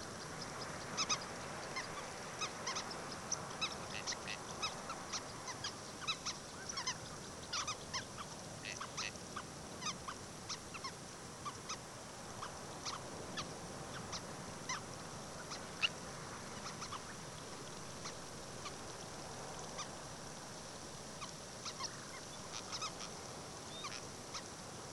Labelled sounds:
Black-tailed Godwit (Limosa limosa)
- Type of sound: call